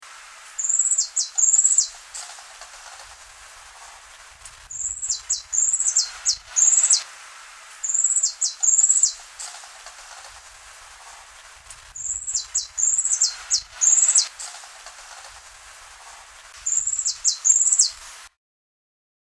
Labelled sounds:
African Blue Tit (Cyanistes teneriffae)
- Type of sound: song
- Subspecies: hedwigae
- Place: Calle Mar Mediterraneo, 10 (Lopesan Villa del Conde Resort & Thalasso), Maspalomas, Gran Canaria, Spain
- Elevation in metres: 20
- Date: 2018-02-10 15:00